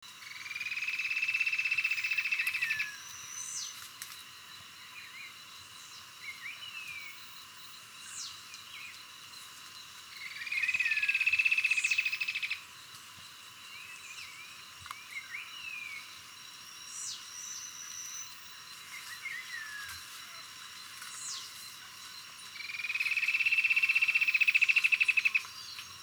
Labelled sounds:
Trilling Gnatwren (Ramphocaenus melanurus)
- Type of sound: song
- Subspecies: austerus
- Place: Açailândia, Açailândia, Maranhão, Brazil
- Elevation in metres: 240
- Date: 2019-01-25 06:30